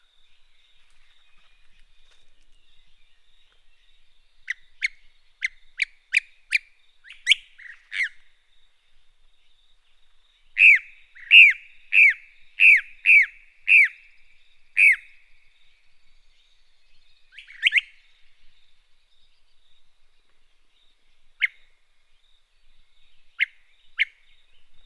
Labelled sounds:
Brown-crested Flycatcher (Myiarchus tyrannulus)
- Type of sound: song
- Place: Cave Creek, Chiricahua Mountains, Cochise County, Arizona, United States
- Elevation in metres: 1570
- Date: 2008-07-11 06:32